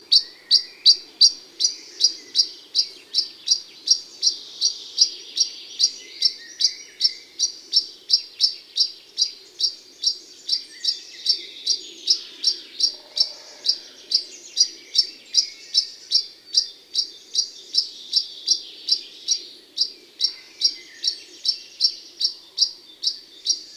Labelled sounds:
European Pied Flycatcher (Ficedula hypoleuca)
- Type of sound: alarm call
- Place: Tafelbergheide, Huizen, Netherlands
- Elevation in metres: 40
- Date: 2009-04-17 06:00
- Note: Alarm of breeding bird